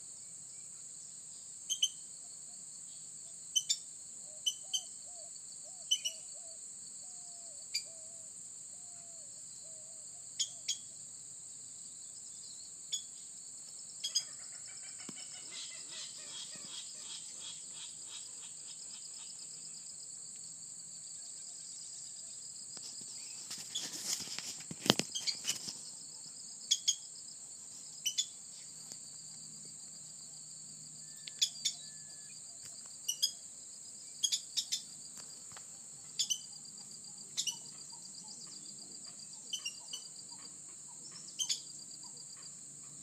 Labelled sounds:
Virginia Rail (Rallus limicola)